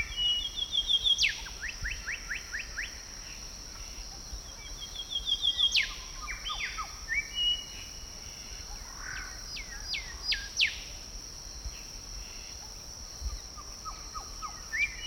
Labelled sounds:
White-bellied Whistler (Pachycephala leucogastra)
- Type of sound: song